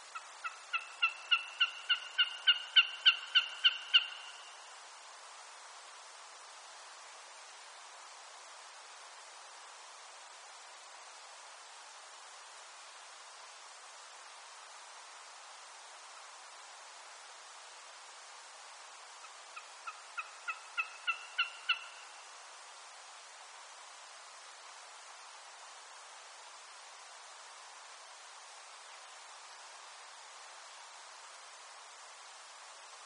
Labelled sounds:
Wilson's Snipe (Gallinago delicata)
- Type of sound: call